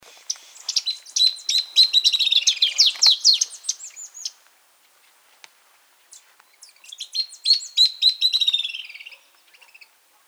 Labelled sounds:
Line-cheeked Spinetail (Cranioleuca antisiensis)
- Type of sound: song
- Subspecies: baroni
- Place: N of San Marcos, Cajamarca, Peru
- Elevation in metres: 3500
- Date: 2013-06-13 09:00
- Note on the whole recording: Short song in response to playback from a pair (same as in XC139668) in short (3-6m) semi-humid temperate shrub-woodland in a shaded valley. Birds here were bright rufous on crown and wings, whitish face, breast, smallish size